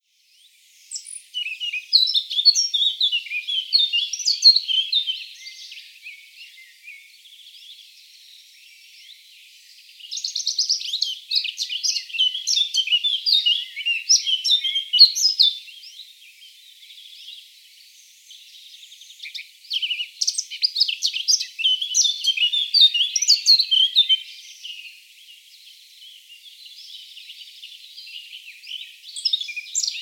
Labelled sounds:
Eurasian Blackcap (Sylvia atricapilla)
- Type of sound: song
- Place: Germany Badra-Kleiner Eller, Kyffhaeuser, Thueringen, Germany
- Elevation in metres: 430